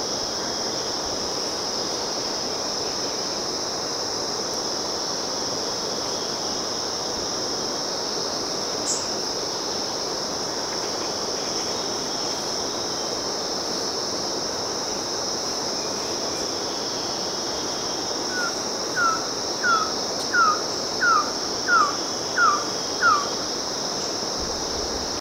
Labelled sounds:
Red-headed Trogon (Harpactes erythrocephalus)
- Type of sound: song